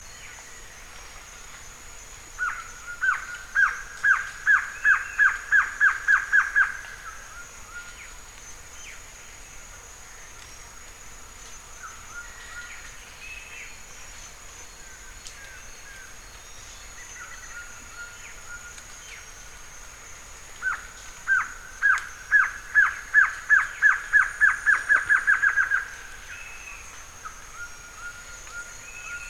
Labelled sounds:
Glossy Antshrike (Sakesphorus luctuosus)
- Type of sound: song
- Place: Rio Cristalino Jungle Lodge, Mato Grosso, Brazil
- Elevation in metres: 200
- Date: 2005-07-23 07:45